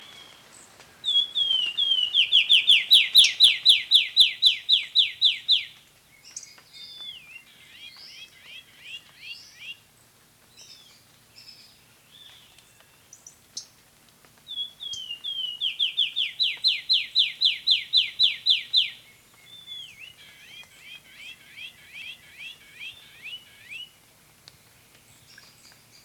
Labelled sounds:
Riverbank Warbler (Myiothlypis rivularis)
- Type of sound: song
- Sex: female, male
- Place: Ubatuba - Folha Seca road, Sao Paulo, Brazil
- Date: 2004-07-23 07:30
- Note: ID certainty 100%. (Archiv. tape 321 side B track 20 seq. A)